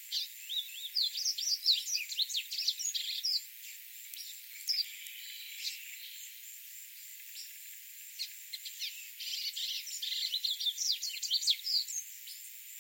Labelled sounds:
Yellow-bellied Seedeater (Sporophila nigricollis)
- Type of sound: song